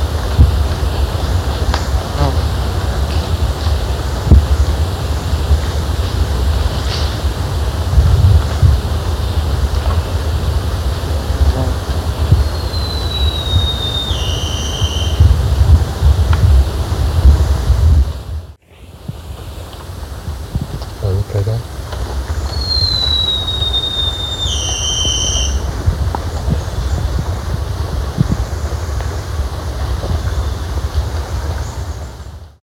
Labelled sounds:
Sharpbill (Oxyruncus cristatus)
- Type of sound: song